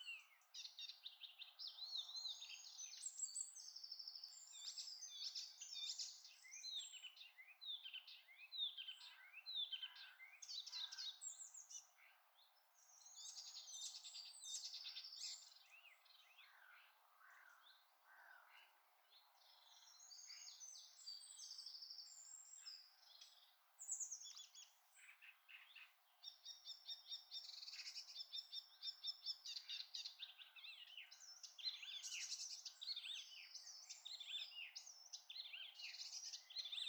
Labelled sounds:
Icterine Warbler (Hippolais icterina)
- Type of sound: song